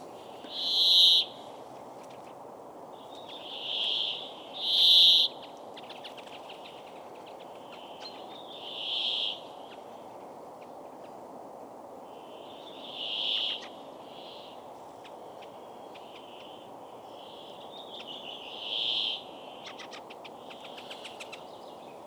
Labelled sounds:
Brambling (Fringilla montifringilla)
- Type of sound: call, song
- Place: Baggböle, Umeå, Västerbottens län, Sweden
- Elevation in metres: 10
- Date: 2017-05-11 07:30